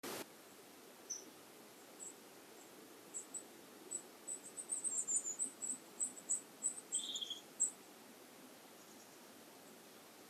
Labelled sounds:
European Crested Tit (Lophophanes cristatus)
- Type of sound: call
- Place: Siebentischwald, Augsburg, Bavarian Swabia, Bavaria, Germany
- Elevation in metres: 500
- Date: 2017-11-07 14:00